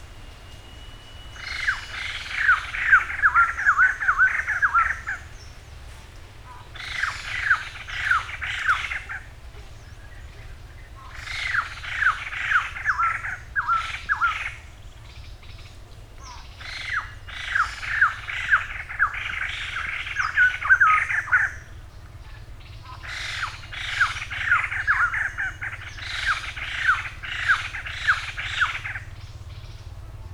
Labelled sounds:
White-crested Laughingthrush (Garrulax leucolophus)
- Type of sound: call, song
- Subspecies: diardi
- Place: Phnom Bok, Siem Reap, Cambodia
- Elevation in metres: 30
- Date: 2012-02-01 11:28
- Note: Small flock, 3-4 seen